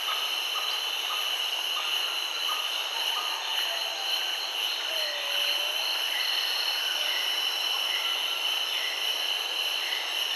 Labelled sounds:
Red-naped Trogon (Harpactes kasumba)
- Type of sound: song